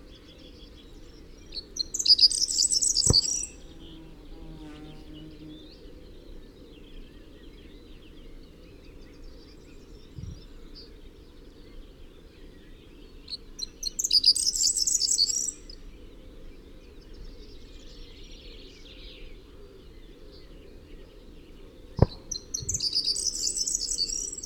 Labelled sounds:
Corn Bunting (Emberiza calandra)
- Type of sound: song